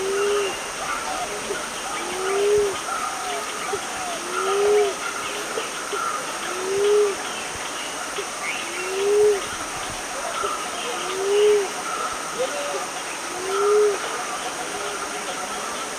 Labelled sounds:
Common Emerald Dove (Chalcophaps indica)
- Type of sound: song
- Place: Kudawa, Sinharaja, Sri Lanka
- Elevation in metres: 300
- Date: 2007-03-09 17:30
- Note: One 5 m up in secondary vegetation near Kudawa bridge